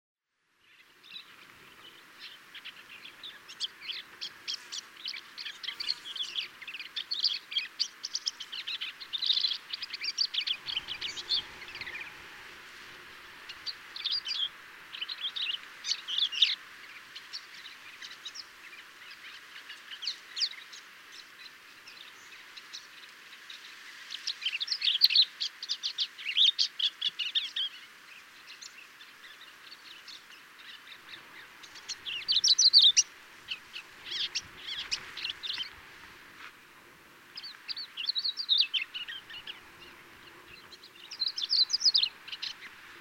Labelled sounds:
Yellow-bellied Eremomela (Eremomela icteropygialis)
- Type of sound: song
- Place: Awash National Park, Ethiopia
- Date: 2015-12-05 14:00
- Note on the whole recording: Long song